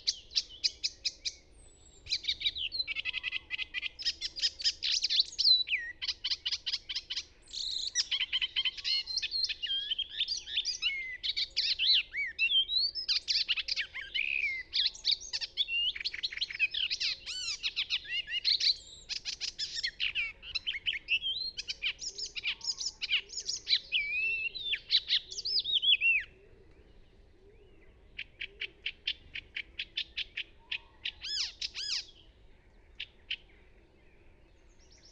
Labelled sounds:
Icterine Warbler (Hippolais icterina)